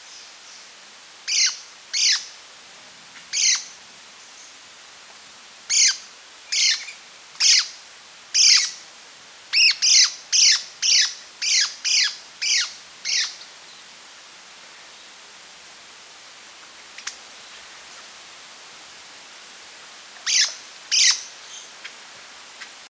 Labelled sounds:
Black-capped Foliage-gleaner (Philydor atricapillus)